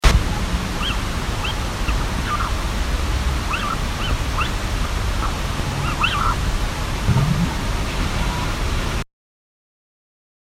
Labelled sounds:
Little Owl (Athene noctua)
- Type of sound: call
- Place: Great Britain (near Slaley), Northumberland, England, United Kingdom
- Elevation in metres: 200
- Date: 2020-04-07 22:28
- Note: Heard calling in a tree in relatively open farmland. Barn, tawny and little owl breed around here. Was unsure on call. Should be able to hear over background noise/ not great quality due to being recorded on phone